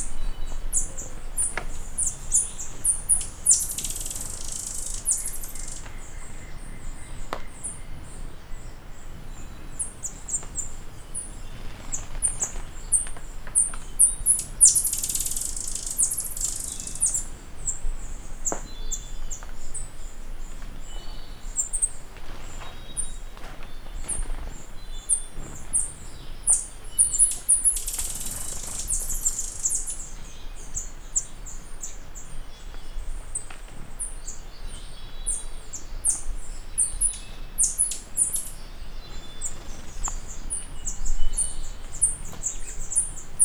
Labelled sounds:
Dusky Bush Tanager (Chlorospingus semifuscus)
- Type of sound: song
- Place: Nanegalito (near Tandayapa), Distrito Metropolitano de Quito, Pichincha, Ecuador
- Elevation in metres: 1900
- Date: 2023-11-16 17:44